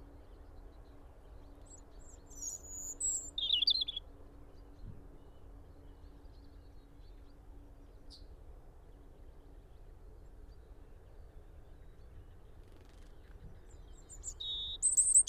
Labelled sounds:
European Robin (Erithacus rubecula)
- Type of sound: song